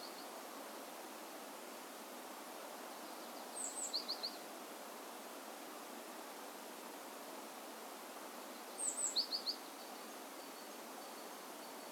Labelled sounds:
Marsh Tit (Poecile palustris)